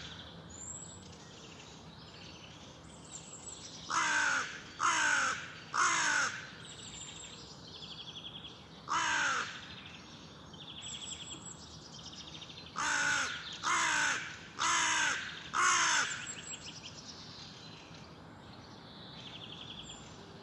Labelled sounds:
Hooded Crow (Corvus cornix)
- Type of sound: alarm call